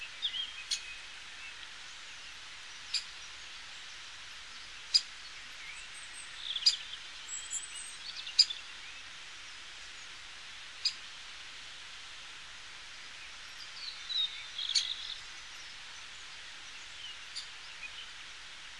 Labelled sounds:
Great Spotted Woodpecker (Dendrocopos major)
- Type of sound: call
- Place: Gmina Szczawnica (near Szczawnica), nowotarski, małopolskie, Poland
- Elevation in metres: 550
- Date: 2018-05-29 07:00
- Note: Automated SM2 recording